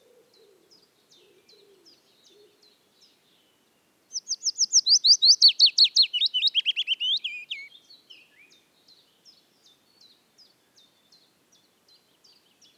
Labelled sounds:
Willow Warbler (Phylloscopus trochilus)
- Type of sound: song